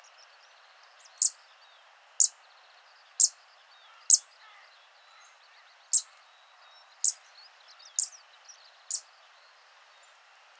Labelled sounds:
Zitting Cisticola (Cisticola juncidis)
- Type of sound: song
- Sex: male
- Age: adult
- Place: Arrondissement de Bayeux (near Saint-Pierre-du-Mont), Calvados, Normandy, France
- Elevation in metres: 20
- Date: 2024-03-06 13:17
- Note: Not in flight but sang perched on a bush